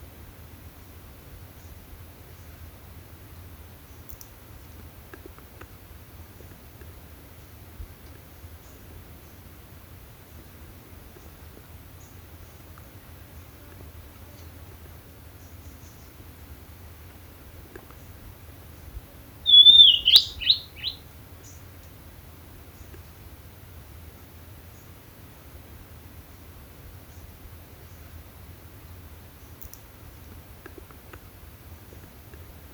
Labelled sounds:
White-throated Wren-Babbler (Napothera pasquieri)